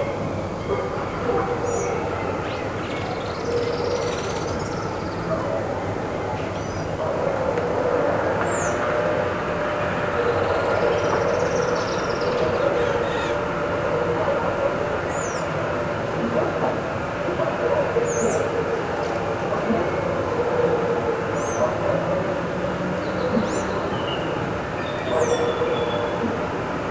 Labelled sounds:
Yellow-winged Tanager (Thraupis abbas)
- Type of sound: song